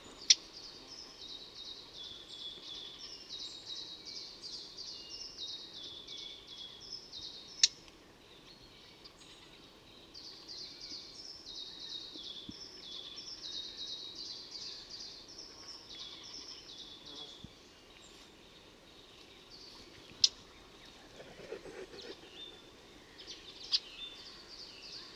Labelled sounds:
Blyth's Reed Warbler (Acrocephalus dumetorum)
- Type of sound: call, flight call
- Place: Tähtvere Parish, Tartu maakond, Estonia
- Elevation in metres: 30
- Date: 2020-07-04 22:00